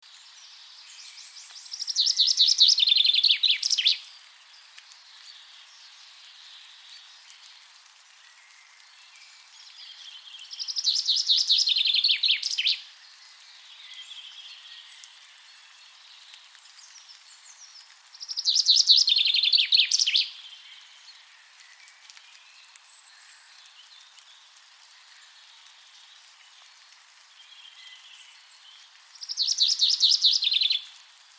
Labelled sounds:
Common Chaffinch (Fringilla coelebs)
- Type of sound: song
- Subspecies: coelebs
- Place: Laajalahti, Espoo, Uusimaa, Finland
- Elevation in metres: 20
- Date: 2015-04-26 12:00